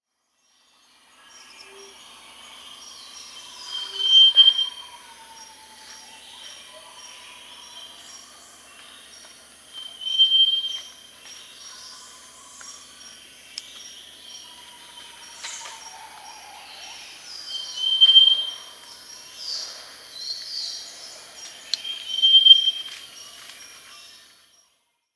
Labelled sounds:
Rufous-winged Philentoma (Philentoma pyrhoptera)
- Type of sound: song
- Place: Rainforest Discovery Centre, Sandakan, Sabah, Malaysia
- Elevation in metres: 50
- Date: 2015-07-22 08:00